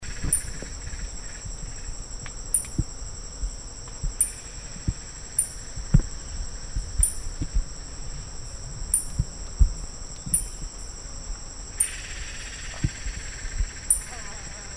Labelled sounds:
Pectoral Sparrow (Arremon taciturnus)
- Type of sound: song
- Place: Puerto Lopez, Rio Humea (meta), Colombia
- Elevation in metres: 100
- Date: 2010-10-11 08:03